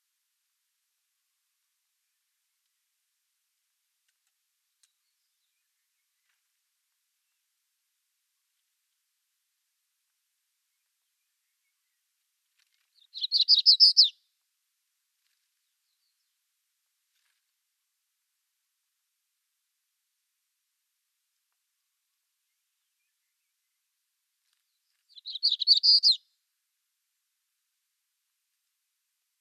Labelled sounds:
Black-throated Grey Warbler (Setophaga nigrescens)